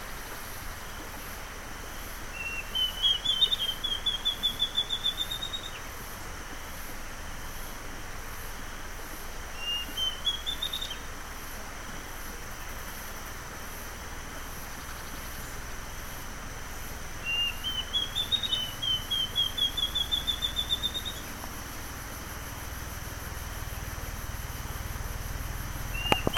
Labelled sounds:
Northern Chestnut-tailed Antbird (Sciaphylax castanea)
- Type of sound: duet, song
- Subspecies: castanea
- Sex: female, male
- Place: Shaime cutoff road, Zamora-Chinchipe, Ecuador
- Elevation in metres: 950
- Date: 2017-04-11 08:30